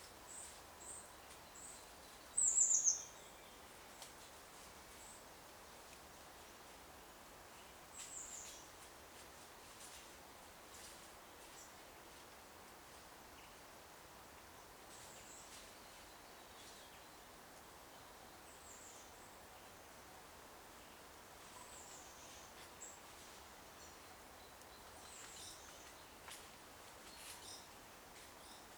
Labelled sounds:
Eurasian Wren (Troglodytes troglodytes)
- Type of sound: song